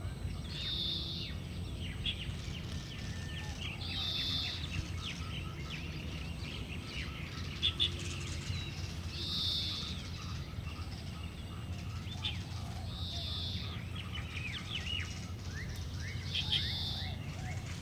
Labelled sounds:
Grey-capped Greenfinch (Chloris sinica)
- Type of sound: song
- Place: Donju Island, Matzu, Taiwan
- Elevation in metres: 70
- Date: 2018-05-25 06:32